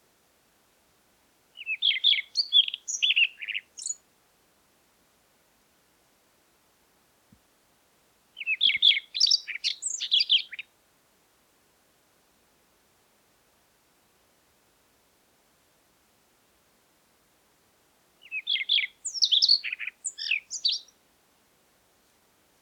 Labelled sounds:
Siberian Rubythroat (Calliope calliope)
- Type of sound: song